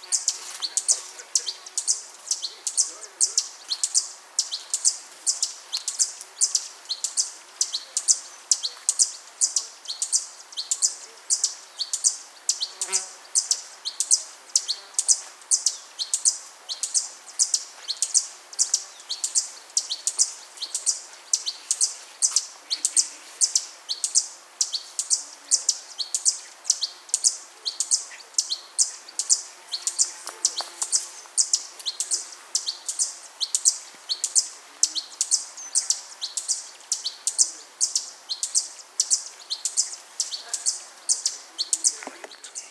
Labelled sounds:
Mexican Violetear (Colibri thalassinus)
- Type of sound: song